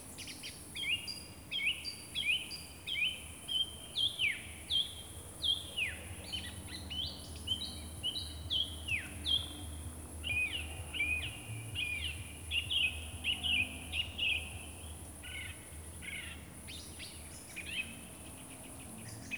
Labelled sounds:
Song Thrush (Turdus philomelos)